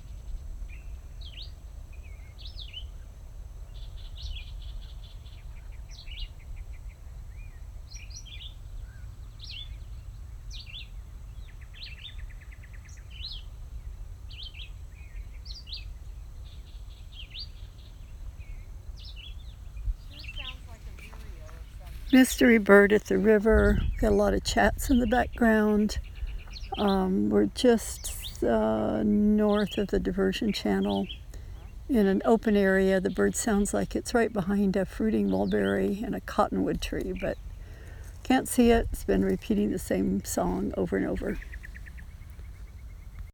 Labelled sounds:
Red-eyed Vireo (Vireo olivaceus)
- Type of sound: song